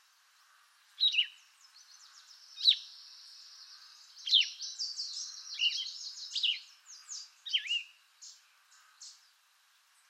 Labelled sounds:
Plumbeous Vireo (Vireo plumbeus)
- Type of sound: song